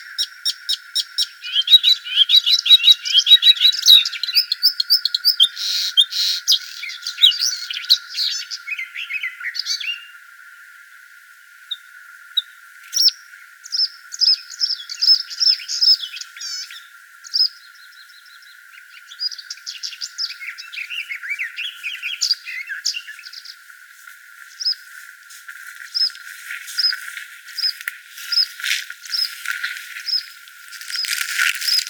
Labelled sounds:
Bluethroat (Luscinia svecica)
- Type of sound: song